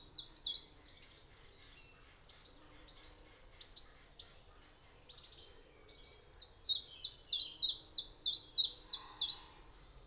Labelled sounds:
Common Chiffchaff (Phylloscopus collybita)
- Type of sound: song